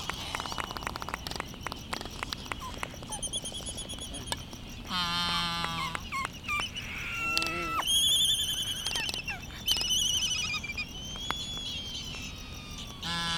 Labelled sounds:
Laysan Albatross (Phoebastria immutabilis)